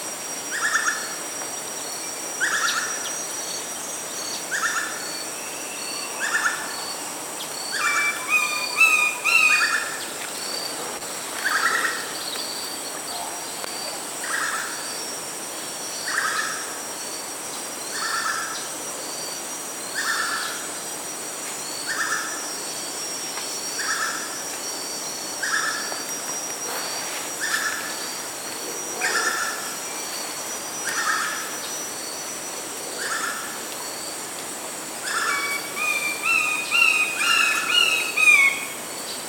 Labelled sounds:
Great Slaty Woodpecker (Mulleripicus pulverulentus)